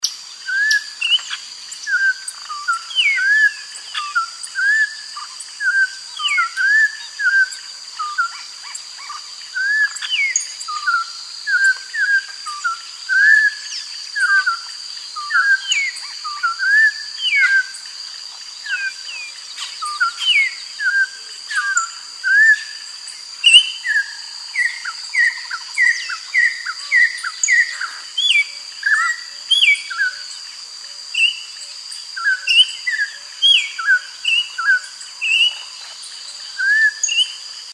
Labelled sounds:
Venezuelan Troupial (Icterus icterus)
- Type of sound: song
- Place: Bruzual, Apure, Venezuela
- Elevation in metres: 90
- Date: 2006-08-03 17:35